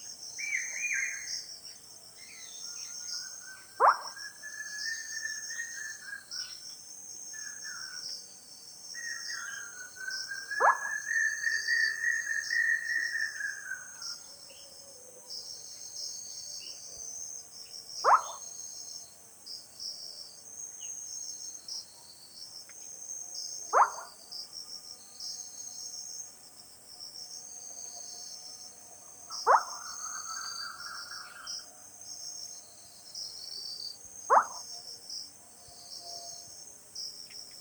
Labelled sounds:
Indian Scops Owl (Otus bakkamoena)
- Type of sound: call